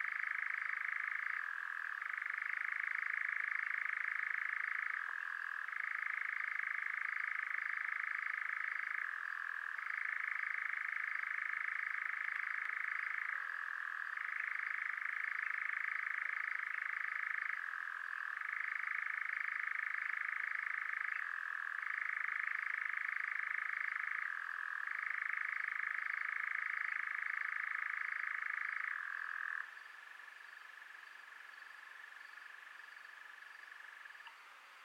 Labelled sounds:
European Nightjar (Caprimulgus europaeus)
- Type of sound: song